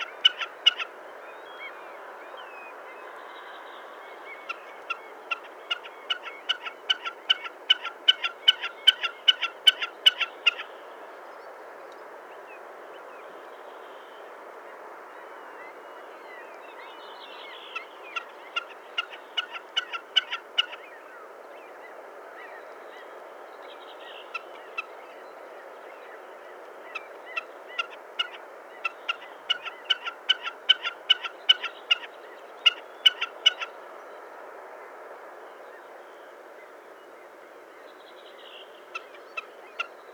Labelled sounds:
Common Snipe (Gallinago gallinago)
- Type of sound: call